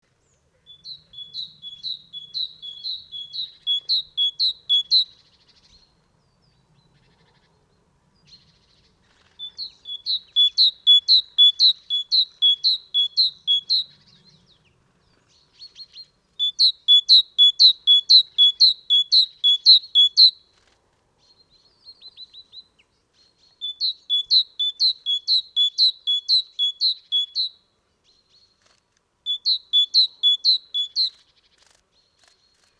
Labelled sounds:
Great Tit (Parus major)
- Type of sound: automnal song, song
- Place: La Bâtie-des-Fonds, Drome, Rhone-Alpes, France
- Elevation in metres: 1300
- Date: 2013-11-02 16:00